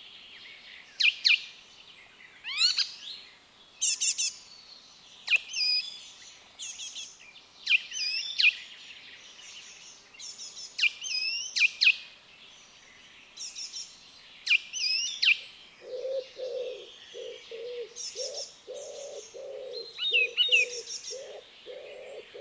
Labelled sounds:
Icterine Warbler (Hippolais icterina)
- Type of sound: song